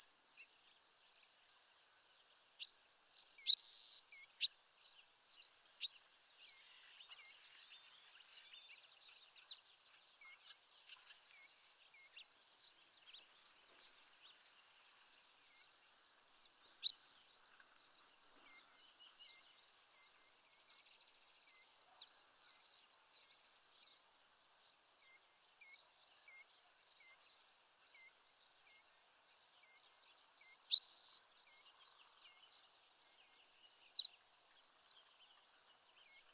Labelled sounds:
Savannah Sparrow (Passerculus sandwichensis)
- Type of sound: song
- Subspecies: brunnescens
- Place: Parque Estatal Sierra Morelos, Toluca de Lerdo, Toluca, Estado de México, Mexico
- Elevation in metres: 2700
- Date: 2022-05-12 10:19
- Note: Wildtronics mono amplified Tascam Dr05